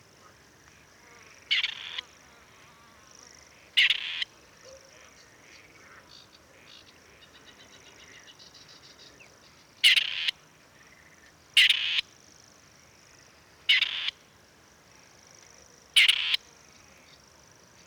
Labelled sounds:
Grey Partridge (Perdix perdix)
- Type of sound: song
- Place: Rikavas pagasts, Latvia
- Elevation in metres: 90
- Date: 2007-05-28 23:00